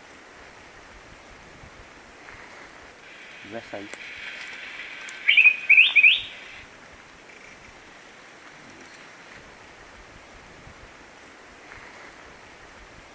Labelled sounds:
Helmeted Manakin (Antilophia galeata)
- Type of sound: call